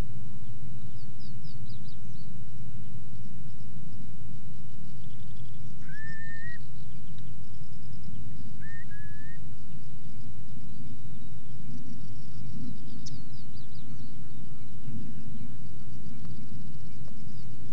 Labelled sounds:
Eurasian Curlew (Numenius arquata)
- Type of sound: flight call